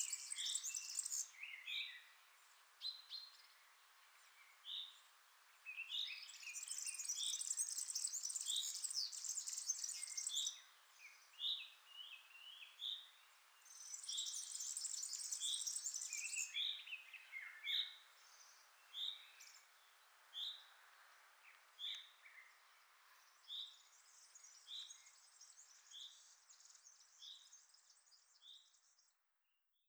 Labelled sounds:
European Serin (Serinus serinus)